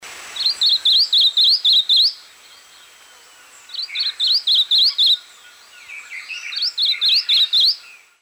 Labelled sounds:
Rufous-crowned Greenlet (Hylophilus poicilotis)
- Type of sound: song
- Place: Reserva Biológica A. Ruschi, ES, Brazil
- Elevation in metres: 750
- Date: 1997-11-08 11:35